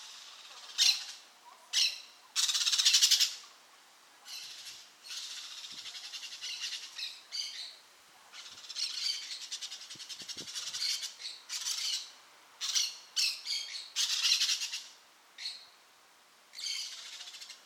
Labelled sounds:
Yellow-chevroned Parakeet (Brotogeris chiriri)
- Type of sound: flight call